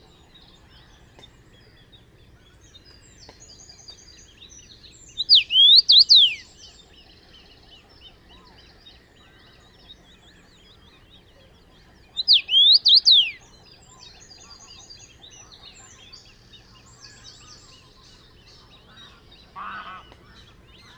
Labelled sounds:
Common Rosefinch (Carpodacus erythrinus)
- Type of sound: song